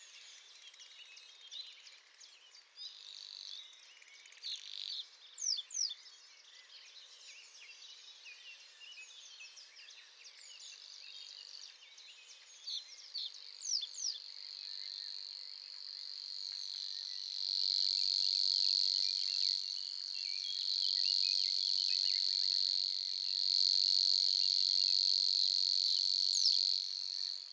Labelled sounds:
Savi's Warbler (Locustella luscinioides)
- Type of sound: call, flight call, song
- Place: Gif-sur-Yvette, Essonne, Île-de-France, France
- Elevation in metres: 70
- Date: 2020-05-30 05:30